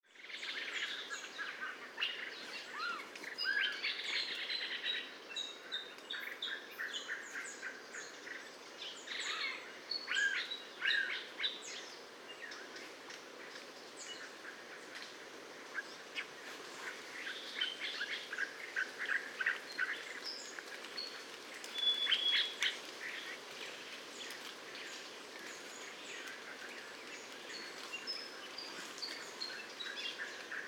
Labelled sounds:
Baumann's Olive Greenbul (Phyllastrephus baumanni)
- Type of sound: song
- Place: Kalakpa Forest, Ghana
- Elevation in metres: 70
- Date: 2017-11-14 09:08